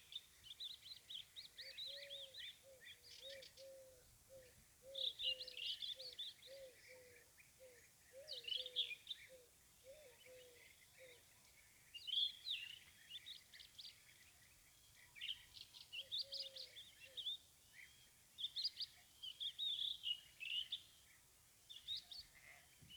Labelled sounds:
Rufous-tailed Scrub Robin (Cercotrichas galactotes)
- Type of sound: song